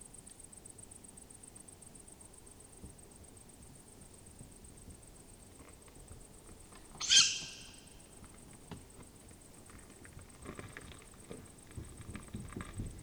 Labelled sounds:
Ural Owl (Strix uralensis)